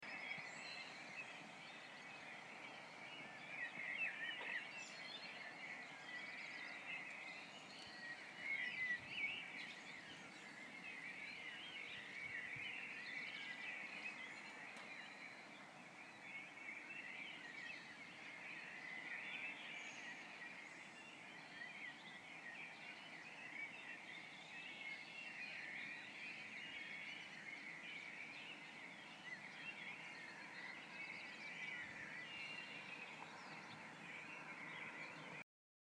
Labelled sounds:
Common Blackbird (Turdus merula)
- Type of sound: song
- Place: Königstuhl Heidelberg, Germany
- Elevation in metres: 250
- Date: 2017-06-10 04:37
- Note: Spring dawn in Konigstuhl